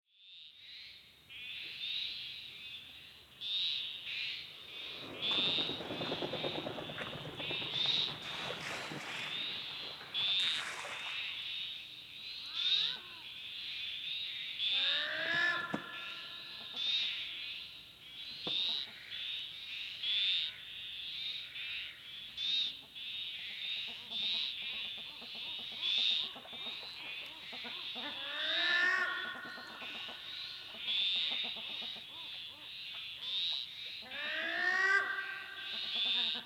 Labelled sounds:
Maned Duck (Chenonetta jubata)
- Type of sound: call, song
- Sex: female, male
- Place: Gilgai Wetland, Pilliga, New South Wales, Australia
- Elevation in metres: 220
- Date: 2020-06-27 19:00
- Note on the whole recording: Male and female calling at night. Male is the deeper, more strident call, female's is the softer nasal calls. Pacific Black Duck making some soft wheezy calls in the foreground